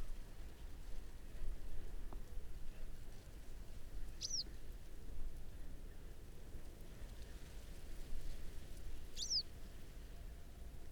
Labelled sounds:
Western Yellow Wagtail (Motacilla flava)